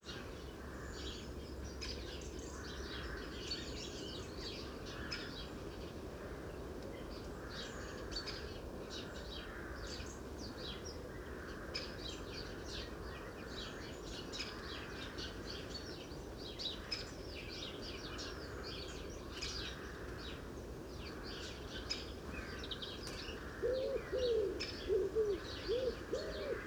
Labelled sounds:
Great Spotted Woodpecker (Dendrocopos major)
- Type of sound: call
- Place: Knockabbey, Louth, County Louth, Ireland
- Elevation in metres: 40
- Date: 2023-01-22 09:00